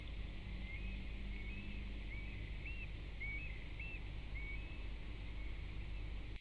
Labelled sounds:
Eurasian Stone-curlew (Burhinus oedicnemus)
- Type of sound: nocturnal flight call, song
- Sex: male
- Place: Arrondissement d'Orléans (near Chécy), Loiret, Centre-Val de Loire, France
- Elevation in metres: 110
- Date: 2022-10-28 00:45
- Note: Chanteur entendu presque toutes les nuits